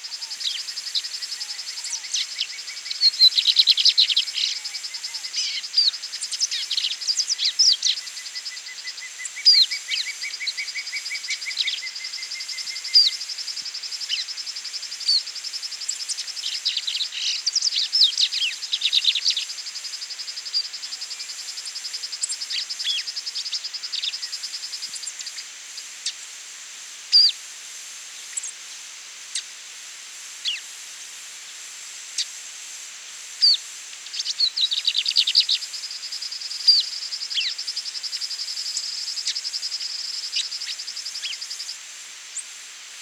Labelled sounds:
Lined Seedeater (Sporophila lineola)
- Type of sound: call, song, subsong
- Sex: male
- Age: juvenile
- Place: Rio Araguaia, Parque Estadual do Cantão, Pium, Tocantins, Brazil
- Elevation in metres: 160
- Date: 2000-01-19 17:00
- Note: DCB 303-2